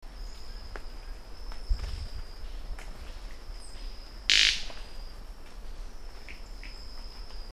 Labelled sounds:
White-collared Manakin (Manacus candei)
- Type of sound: call
- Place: Rancho Naturalista, Costa Rica
- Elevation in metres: 900
- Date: 2004-03-10
- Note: buzz call at lek